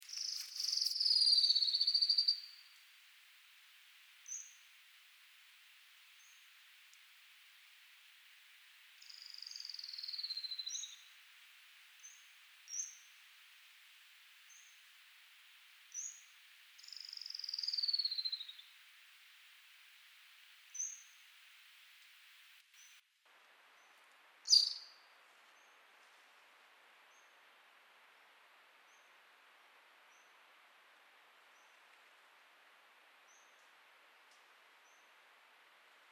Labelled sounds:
White-striped Woodcreeper (Lepidocolaptes leucogaster)
- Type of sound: call, song
- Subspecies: umbrosus
- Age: adult
- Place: P.N. Cascada de Basaseachic, Chihuahua, Mexico
- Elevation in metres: 1900
- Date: 2021-08-13 10:30
- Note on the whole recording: natural vocalizations, then, interval shortened at 0:23, in response to playback, short songs/calls; singing while foraging; shortened again at 2:44